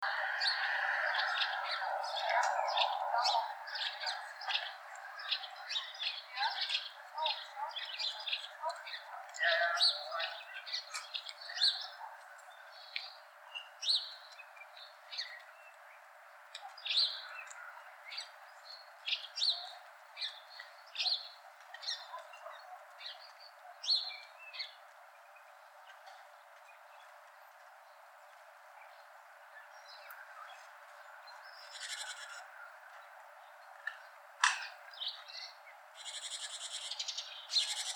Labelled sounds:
Eurasian Tree Sparrow (Passer montanus)
- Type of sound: song
- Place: Bobingen / Schwettinger -in Bayern, Germany
- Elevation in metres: 516
- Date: 2020-01-04 11:00